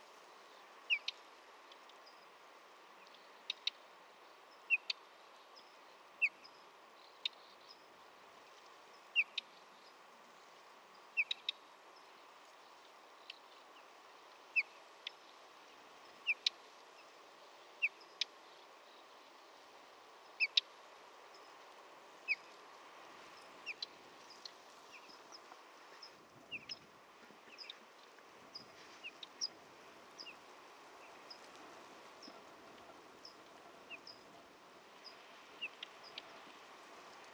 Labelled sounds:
Whinchat (Saxicola rubetra)